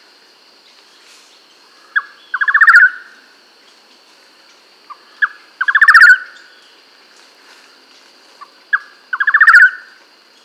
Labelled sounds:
Golden-naped Barbet (Psilopogon pulcherrimus)
- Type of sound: song